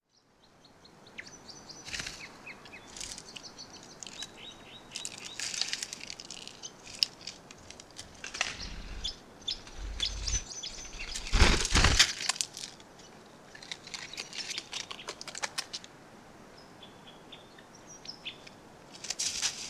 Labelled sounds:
Hazel Grouse (Tetrastes bonasia)
- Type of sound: call
- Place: Överrödå, Umeå, Västerbottens län, Sweden
- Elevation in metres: 280
- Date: 2022-01-21 12:30
- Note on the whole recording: Walking in snow during a feeding bout in sapling forest